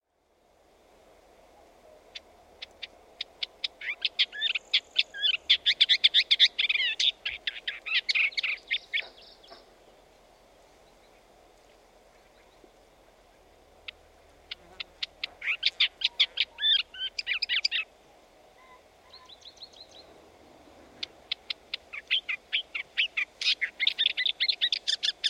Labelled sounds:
Thick-billed Warbler (Arundinax aedon)
- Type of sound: song
- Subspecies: stegmanni
- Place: Muraviovka Park, Russian Federation
- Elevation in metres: 120
- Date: 2016-05-23 10:08